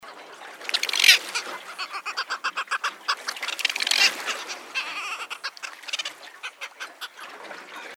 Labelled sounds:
Cape Petrel (Daption capense)
- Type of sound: call
- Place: South Bay, approx 7 km S, near Kaikoura, South Island, New Zealand
- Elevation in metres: -30
- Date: 2015-11-21 07:00
- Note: Aggressive vocalizations among several birds as they squabbled over chum being dragged behind boat